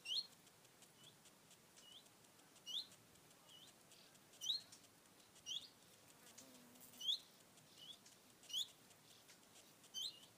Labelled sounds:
Willow Warbler (Phylloscopus trochilus)
- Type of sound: call